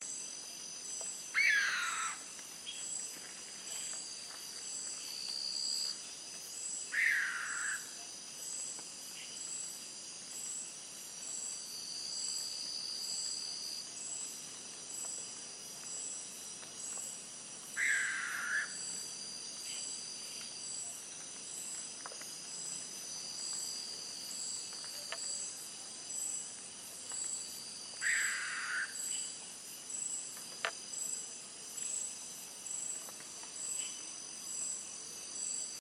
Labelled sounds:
Sri Lanka Frogmouth (Batrachostomus moniliger)
- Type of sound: subsong
- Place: Kalawana (near Kodippili Kanda), Ratnapura, Sabaragamuwa Province, Sri Lanka
- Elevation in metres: 240
- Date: 2019-06-02 08:00